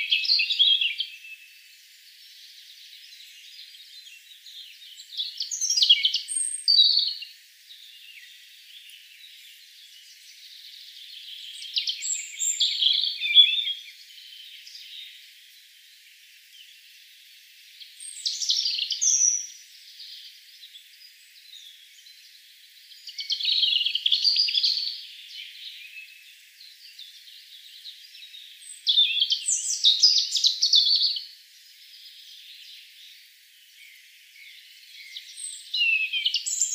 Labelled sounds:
European Robin (Erithacus rubecula)
- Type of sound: song